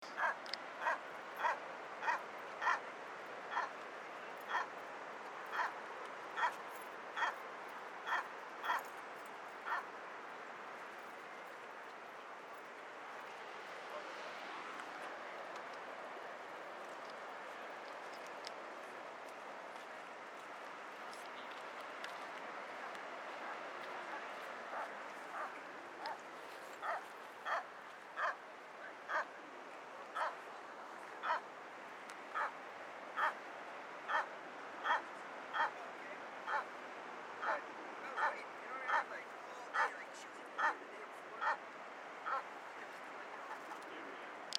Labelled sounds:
Western Gull (Larus occidentalis)
- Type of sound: call
- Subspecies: wymani
- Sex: male
- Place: Imperial Beach Pier, San Diego County, California, United States
- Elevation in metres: 5
- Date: 2016-02-23 15:00
- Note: Grunt call coming from a tame adult bird perched 10-15 feet away on the pier. A female was nearby. Recording filtered to remove some background ocean noise